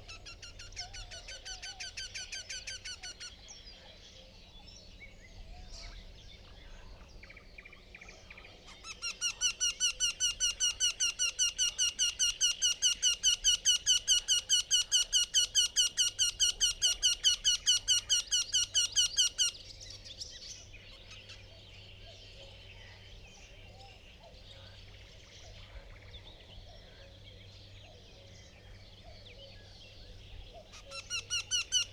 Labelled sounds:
Eurasian Wryneck (Jynx torquilla)
- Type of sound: song